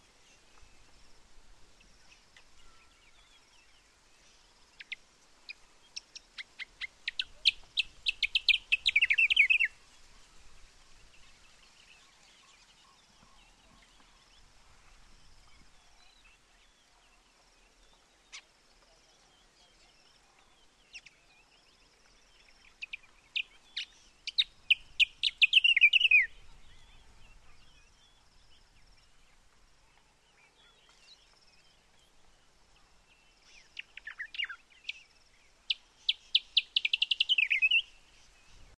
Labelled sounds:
Moustached Grass Warbler (Melocichla mentalis)
- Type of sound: song